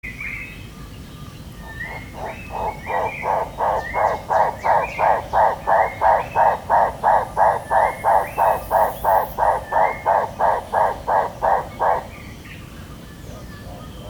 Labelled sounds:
Knysna Turaco (Tauraco corythaix)
- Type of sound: call, song
- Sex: male
- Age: adult
- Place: Dududu (near Emahlathini), Ugu District Municipality, KwaZulu-Natal, South Africa
- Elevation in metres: 240
- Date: 2023-01-21 06:30